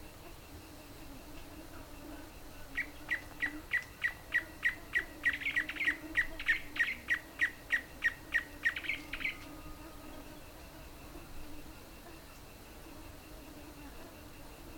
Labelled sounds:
Southern White-fringed Antwren (Formicivora grisea)